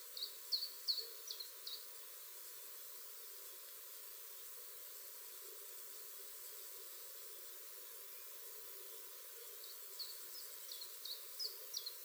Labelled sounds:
Common Chiffchaff (Phylloscopus collybita)